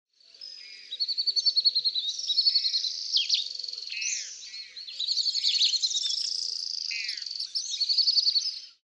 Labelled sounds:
Masked Gnatcatcher (Polioptila dumicola)
- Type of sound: song
- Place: North-east of Taco Pozo, Chaco, Argentina
- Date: 2013-10-23 07:00